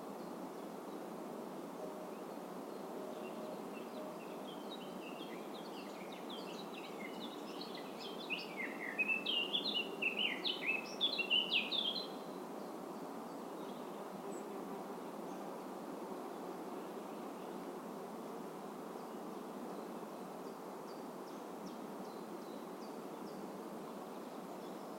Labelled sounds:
Eurasian Blackcap (Sylvia atricapilla)
- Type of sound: song